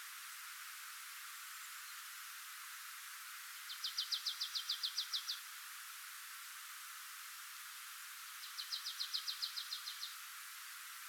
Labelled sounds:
Marsh Tit (Poecile palustris)
- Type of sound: song